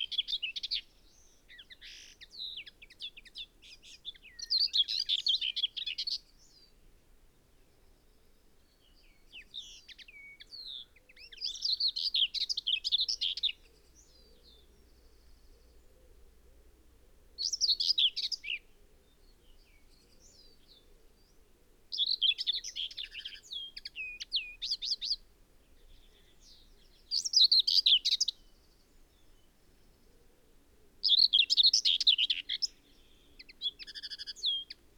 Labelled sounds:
Common Whitethroat (Curruca communis)
- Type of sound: song